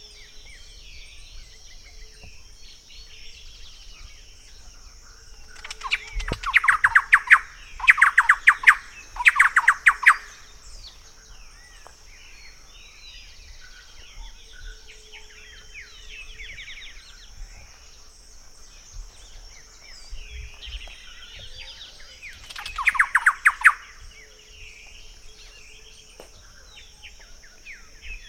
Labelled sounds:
Thrush-like Wren (Campylorhynchus turdinus)
- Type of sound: song